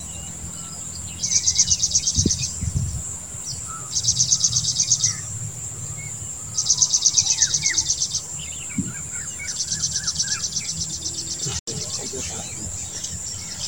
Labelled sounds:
Paddyfield Pipit (Anthus rufulus)
- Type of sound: call, song, courtship call/song
- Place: Mambakkam, Kanchipuram, Tamil Nadu, India
- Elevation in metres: 20
- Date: 2021-03-28 07:30